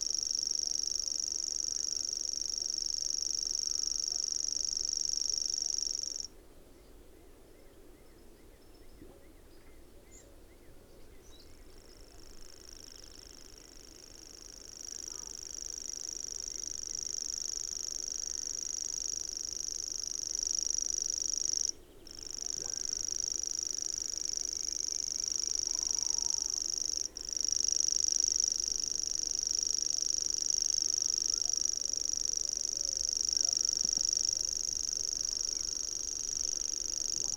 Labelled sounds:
Common Grasshopper Warbler (Locustella naevia)
- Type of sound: song